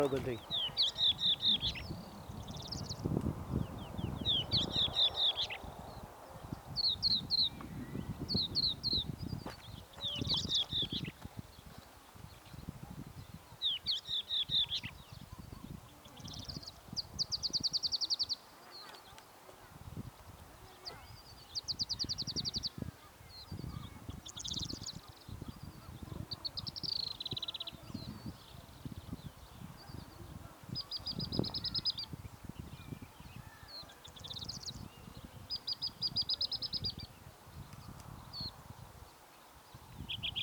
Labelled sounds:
Rufous-capped Lark (Calandrella eremica)
- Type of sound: song
- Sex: male
- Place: شرمة, امارة منطقة عسير, منطقة عسير, Saudi Arabia
- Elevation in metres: 2500
- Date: 2023-07-03 17:00
- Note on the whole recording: one continuous flight song